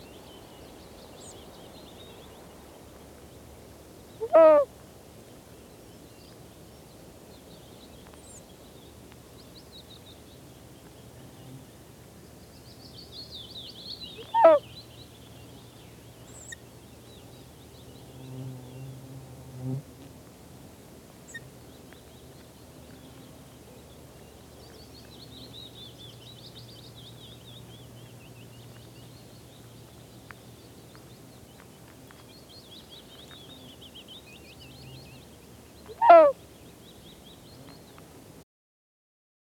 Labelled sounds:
Long-eared Owl (Asio otus)
- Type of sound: call